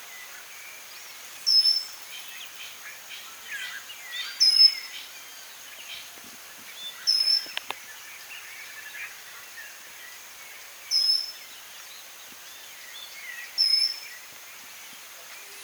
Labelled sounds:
Ochre-lored Flatbill (Tolmomyias flaviventris)
- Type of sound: call